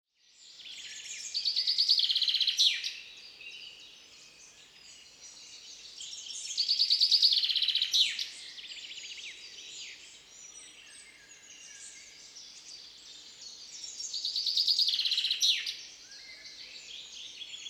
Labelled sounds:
Common Chaffinch (Fringilla coelebs)
- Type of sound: song
- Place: Velyki Berehy, Berehivs'kyi district, Zakarpattia Oblast, Ukraine
- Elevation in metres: 130
- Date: 2023-04-28 10:30